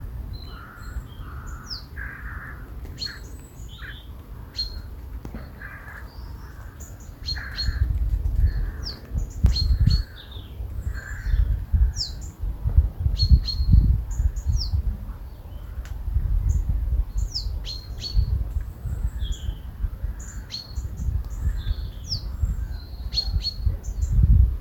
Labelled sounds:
Common Reed Bunting (Emberiza schoeniclus)
- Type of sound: call
- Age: adult
- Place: Hagenbroek, Lier, Flanders, Belgium
- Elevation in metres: 10
- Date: 2021-10-10
- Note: Normalised at -3dB, High pass filter (1000Hz) applied